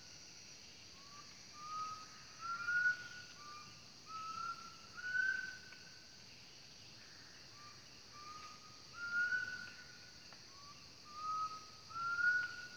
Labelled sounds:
Black Cuckoo (Cuculus clamosus)
- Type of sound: song